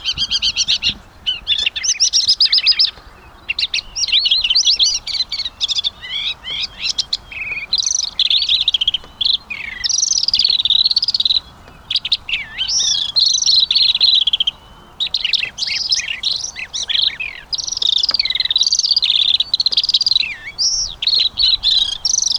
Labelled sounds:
Melodious Lark (Mirafra cheniana)